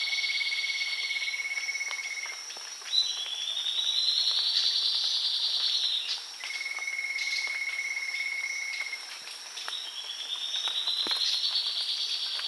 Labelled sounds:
Trilling Gnatwren (Ramphocaenus melanurus)